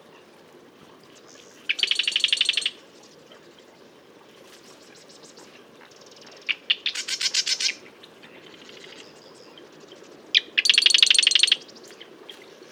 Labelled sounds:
Marsh Wren (Cistothorus palustris)